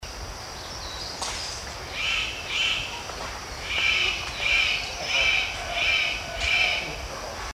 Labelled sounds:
Greater Lophorina (Lophorina superba)
- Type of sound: song
- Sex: male
- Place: 'Spirit Garden', Tari, Papua New Guinea
- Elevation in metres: 1700
- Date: 2006-12-27 15:30
- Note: Tape ref. B216